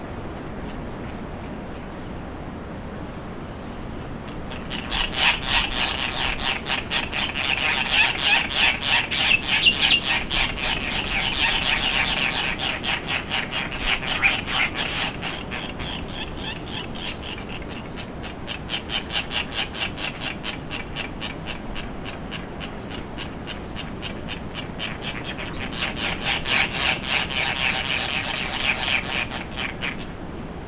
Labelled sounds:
White Tern (Gygis alba)
- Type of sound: call
- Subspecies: candida
- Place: Pinnacle, Anibare District, Nauru
- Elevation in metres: 30
- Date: 2017-02-25 07:00
- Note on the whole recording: Multiple birds interacting at probable nest site on Ficus prolixa growing on prominent rocky pillar formation